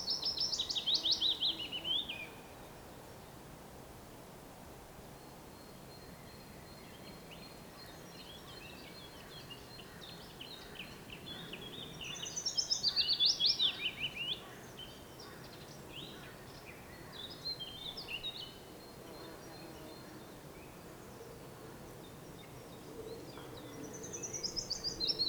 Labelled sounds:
Willow Warbler (Phylloscopus trochilus)
- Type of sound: song